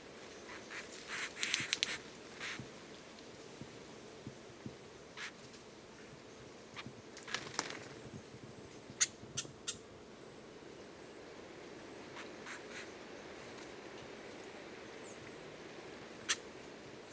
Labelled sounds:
Yucatan Vireo (Vireo magister)
- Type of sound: bill snapping, call
- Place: San Miguel, Cozumel, Quintana Roo, Mexico
- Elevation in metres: 10
- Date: 2016-08-11 16:00